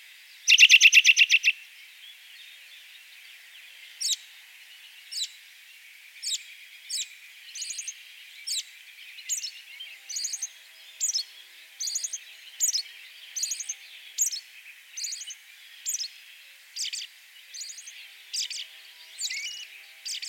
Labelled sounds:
American Robin (Turdus migratorius)
- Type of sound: song